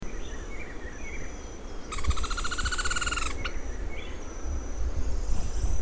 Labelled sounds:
Sepia-capped Flycatcher (Leptopogon amaurocephalus)
- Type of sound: song
- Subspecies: amaurocephalus
- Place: Forestal Belga (Cruce Caballero), San Pedro, Misiones, Argentina
- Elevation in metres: 420
- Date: 2019-10-12 10:00
- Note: BLL519-10 "AVES ARGENTINAS/AOP Inventario Fauna"